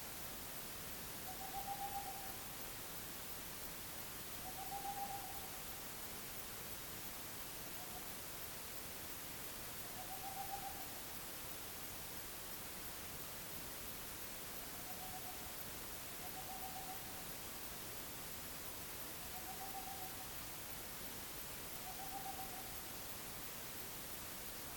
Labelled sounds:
Boreal Owl (Aegolius funereus)